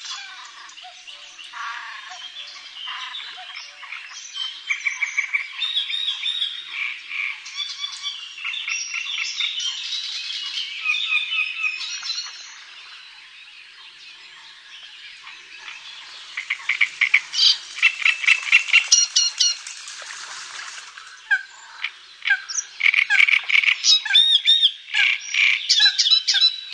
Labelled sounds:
Great Reed Warbler (Acrocephalus arundinaceus)
- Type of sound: song